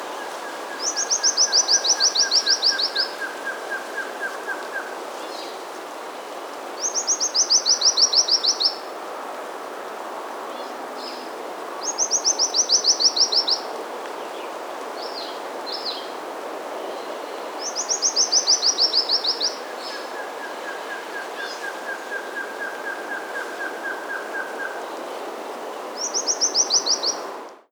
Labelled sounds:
White-browed Gnatcatcher (Polioptila bilineata)
- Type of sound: song
- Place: Metropolitan Park, Panama city, Panama
- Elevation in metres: 100
- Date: 2019-01-25 09:30